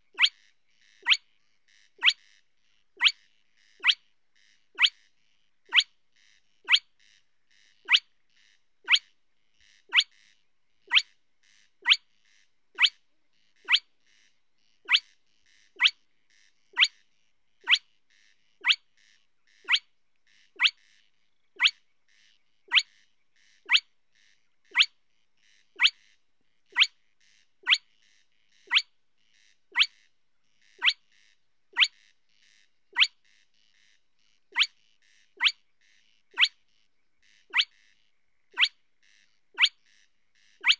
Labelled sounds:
Spotted Crake (Porzana porzana)
- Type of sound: song